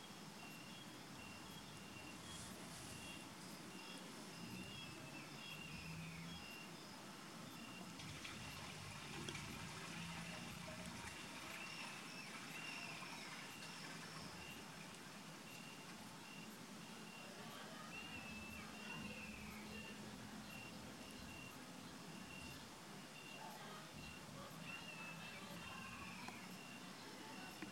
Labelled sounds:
Montane Nightjar (Caprimulgus poliocephalus)
- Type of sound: song